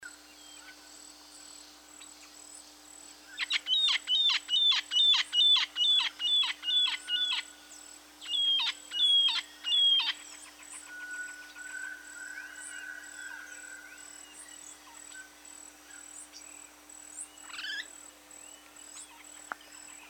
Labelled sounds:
Red-fan Parrot (Deroptyus accipitrinus)
- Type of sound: call
- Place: Serra do Navio, AP, Brazil
- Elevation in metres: 125
- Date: 2000-11-30 18:04